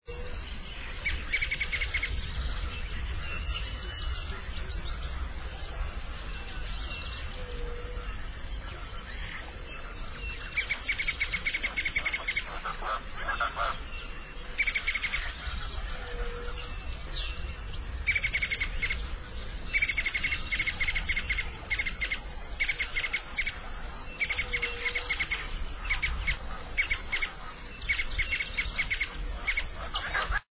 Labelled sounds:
Rusty-backed Antwren (Formicivora rufa)
- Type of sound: call
- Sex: female, male
- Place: Yacuma, Beni Department, Bolivia
- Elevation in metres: 190
- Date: 1998-10-03 06:30
- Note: Fast calls from a hidden antwren of unknown sex. Identified by Dan Lane